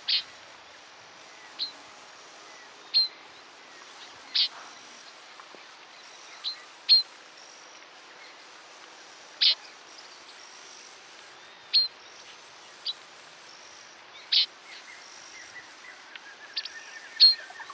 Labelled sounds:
Red-breasted Blackbird (Leistes militaris)